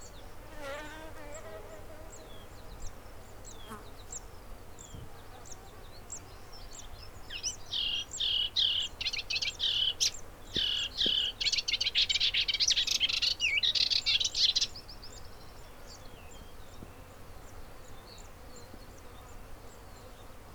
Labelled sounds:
Melodious Warbler (Hippolais polyglotta)
- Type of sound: song